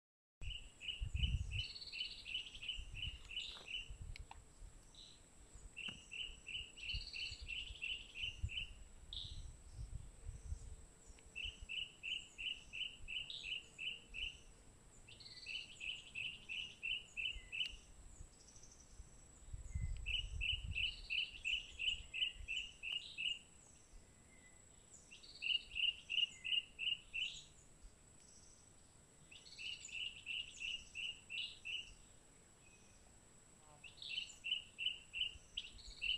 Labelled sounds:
Sharpe's Apalis (Apalis sharpii)
- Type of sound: song
- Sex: male
- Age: adult
- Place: Zortarpa, Yarmein, Nimba, Liberia
- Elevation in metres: 500
- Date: 2021-04-11 10:38